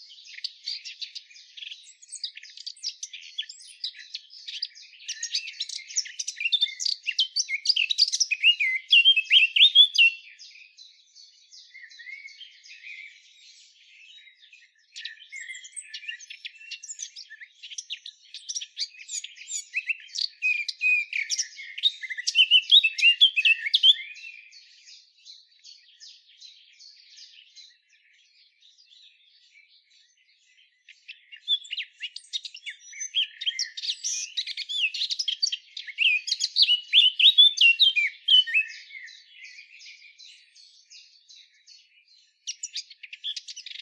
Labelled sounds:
Eurasian Blackcap (Sylvia atricapilla)
- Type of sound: song